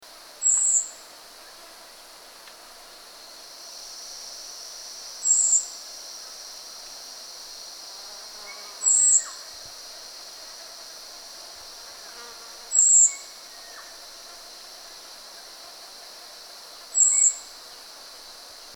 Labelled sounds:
Midget Flowerpecker (Dicaeum aeneum)
- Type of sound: call
- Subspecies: aeneum
- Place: Isabel Island - 500m sw of Tiratonga village, Solomon Islands
- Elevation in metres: 500
- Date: 2015-09-22 08:24